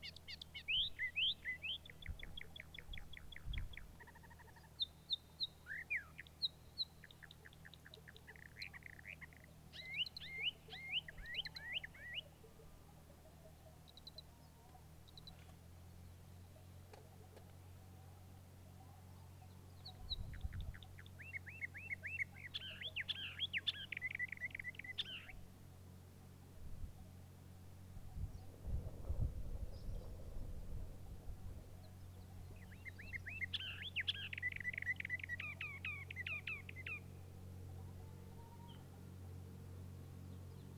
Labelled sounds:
Eastern Orphean Warbler (Curruca crassirostris)
- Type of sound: song